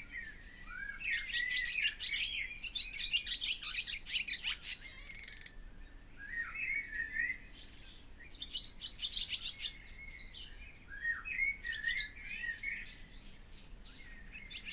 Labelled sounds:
Barn Swallow (Hirundo rustica)
- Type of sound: song